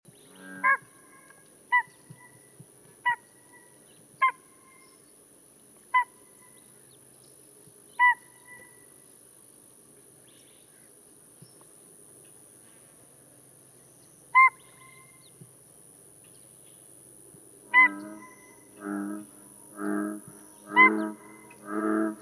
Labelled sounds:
Pied-billed Grebe (Podilymbus podiceps)
- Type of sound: alarm call, begging call, call
- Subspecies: podiceps
- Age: adult, juvenile
- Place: San Bernardino National Wildlife Refuge, Cochise County, Arizona, United States
- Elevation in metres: 1100
- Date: 2020-08-30 12:08
- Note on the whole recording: breeding plumage adult; alarm calls or warning calls to a full-sized, striped juvenile that it was escorting a little away from danger (me) (even though it sees people everyday); a few calls from the juvenile (high-pitched); interval shortened at 2:09, after which the large juvenile is begging (it may be independent at this point, but still trying); interval shortened at 2:55 with excited adult calls in interaction not seen in the cattails with much thrashing around in the water, followed by some very soft calls by an adult